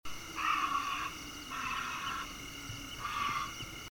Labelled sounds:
Grey Heron (Ardea cinerea)
- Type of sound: call
- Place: saldi, India
- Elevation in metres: 1
- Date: 2011-01-06